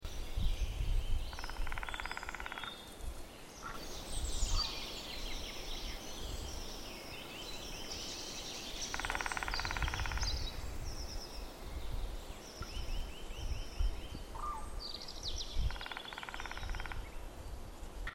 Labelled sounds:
Lesser Spotted Woodpecker (Dryobates minor)
- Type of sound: drumming
- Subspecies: minor
- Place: Gmina Leoncin (near Górki), nowodworski, mazowieckie, Poland
- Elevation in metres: 90
- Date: 2016-04-08 08:00
- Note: Deciduous wet forest, meny birch, alder and aspen